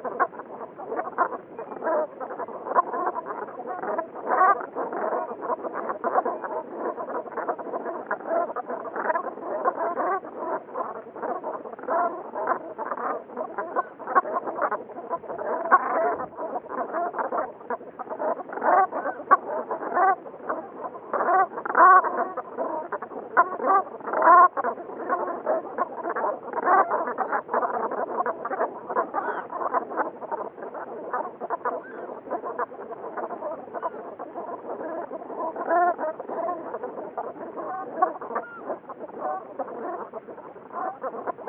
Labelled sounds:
Brant Goose (Branta bernicla)